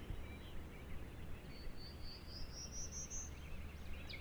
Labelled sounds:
Prairie Warbler (Setophaga discolor)
- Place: Cape May, Cape May County, New Jersey, United States
- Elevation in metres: 0
- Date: 2022-05-15 06:00